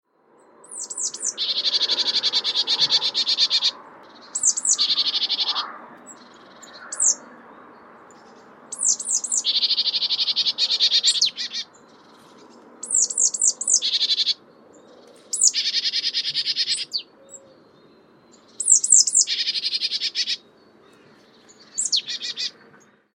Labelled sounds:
Marsh Tit (Poecile palustris)
- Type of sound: alarm call, call
- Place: Chassey, Côte-d'Or, Bourgogne-Franche-Comté, France
- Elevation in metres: 311
- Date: 2020-02-21 09:14